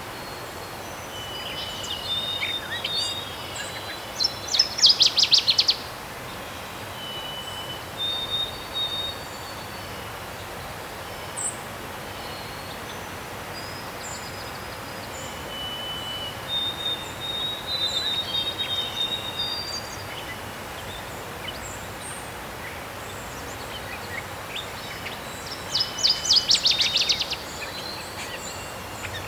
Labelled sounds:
Northern Waterthrush (Parkesia noveboracensis)
- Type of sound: song